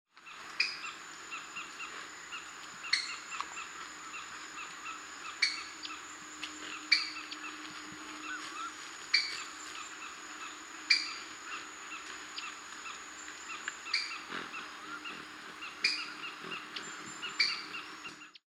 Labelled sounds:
Helmeted Pygmy Tyrant (Lophotriccus galeatus)
- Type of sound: call
- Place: Zanderij, Airport area, Suriname
- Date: 2014-03-14